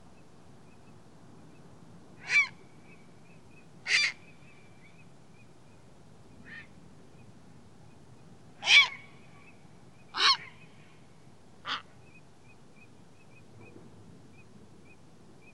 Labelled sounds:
Grey Heron (Ardea cinerea)
- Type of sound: nocturnal flight call
- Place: Ballyvoge, Cork, County Cork, Ireland
- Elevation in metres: 50
- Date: 2022-04-02 02:00